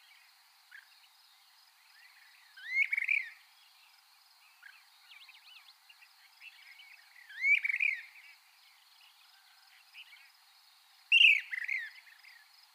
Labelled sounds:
Brown-crested Flycatcher (Myiarchus tyrannulus)
- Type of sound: dawn song